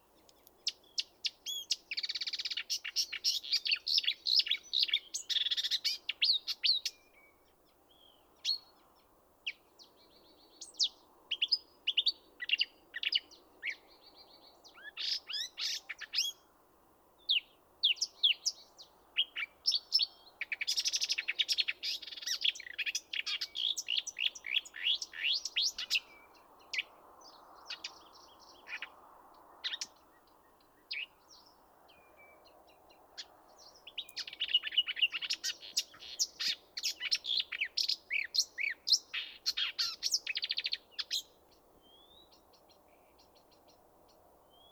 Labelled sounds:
Marsh Warbler (Acrocephalus palustris)
- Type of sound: song